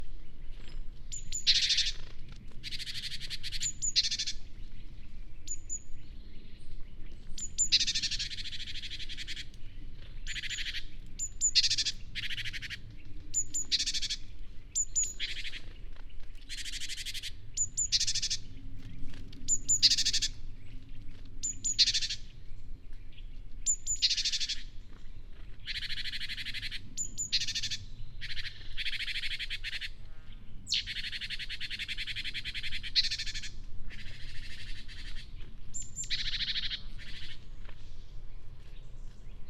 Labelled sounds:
Great Tit (Parus major)
- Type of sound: call
- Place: Arrondissement de Dinant (near Gedinne), Namur, Région Wallonne, Belgium
- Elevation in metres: 380
- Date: 2023-09-30 15:00